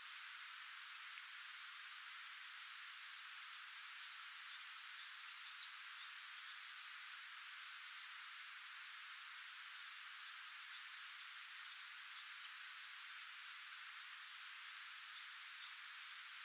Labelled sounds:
Goldcrest (Regulus regulus)